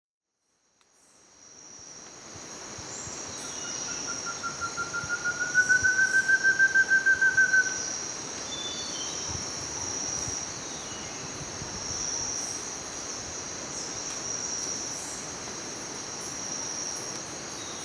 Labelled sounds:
Black-headed Antthrush (Formicarius nigricapillus)
- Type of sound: song
- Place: Reserva El Copal, Cartago, Costa Rica
- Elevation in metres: 1000
- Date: 2019-08-28 16:30